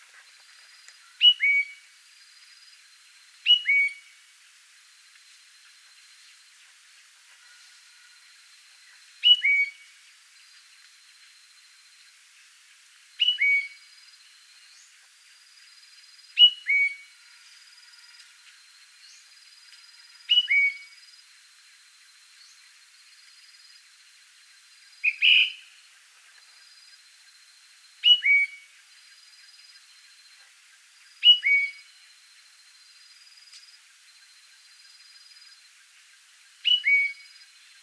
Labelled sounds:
Ashy Bulbul (Hemixos flavala)
- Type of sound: song
- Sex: male
- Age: adult
- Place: Tinsukia (near Digboi), Upper Assam Division, Assam, India
- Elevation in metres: 190
- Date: 2024-02-10 07:00